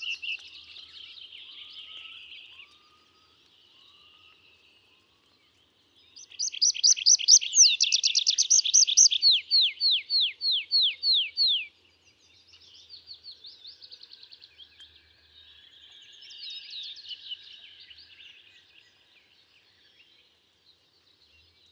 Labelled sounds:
Tree Pipit (Anthus trivialis)
- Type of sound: song